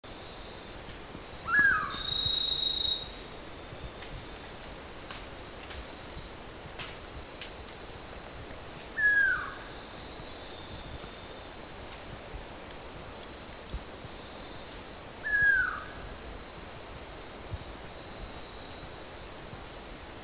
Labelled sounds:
Hodgson's Frogmouth (Batrachostomus hodgsoni)
- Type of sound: call
- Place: KM21, Doi Angkhang, Chiang Mai, Thailand
- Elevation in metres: 1800
- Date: 2014-03-01 18:40